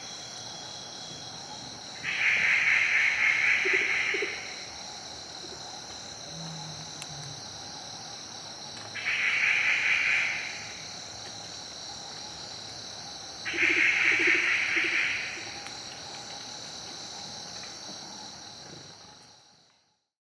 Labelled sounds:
Rufous Treepie (Dendrocitta vagabunda)